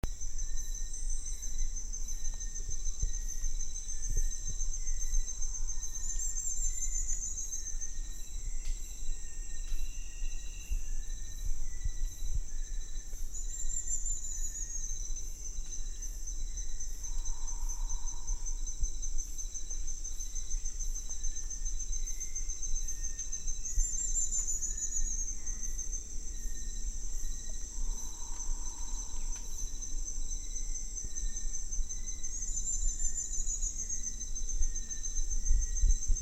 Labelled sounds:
Rio Madeira Stipplethroat (Epinecrophylla amazonica)
- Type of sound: song
- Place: Porto Velho, Rondônia, Brazil
- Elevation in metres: 100
- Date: 2011-02-18 08:00